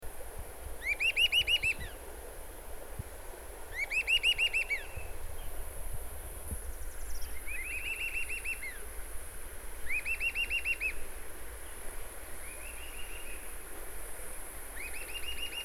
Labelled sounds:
Sibilant Sirystes (Sirystes sibilator)
- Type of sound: song
- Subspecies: sibilator
- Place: Forestal Belga (Cruce Caballero), San Pedro, Misiones, Argentina
- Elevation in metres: 420
- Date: 2019-10-11 10:00
- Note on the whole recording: BLL515-30 "AVES ARGENTINAS/AOP Inventario Fauna"